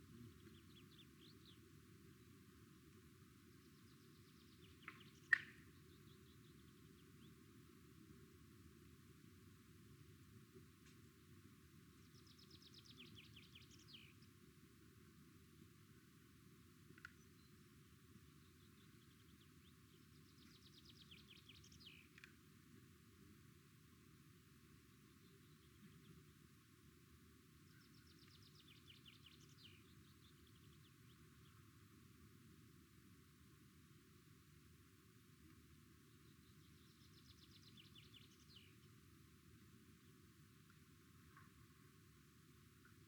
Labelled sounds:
Common Chaffinch (Fringilla coelebs)